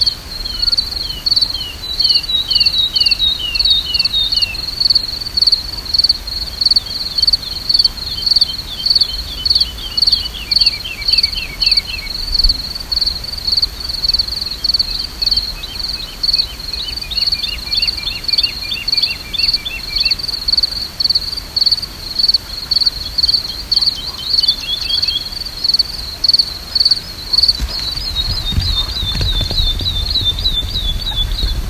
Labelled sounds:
Woodlark (Lullula arborea)
- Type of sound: song